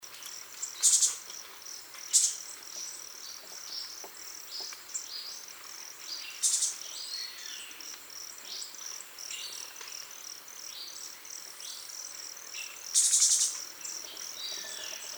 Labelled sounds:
Star-throated Antwren (Rhopias gularis)
- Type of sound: call
- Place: Boraceia Biological Station, SP state, Brazil
- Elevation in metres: 950
- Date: 2000-04-04 17:16